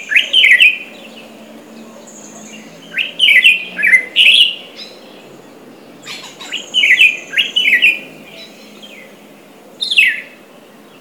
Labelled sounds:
Red-whiskered Bulbul (Pycnonotus jocosus)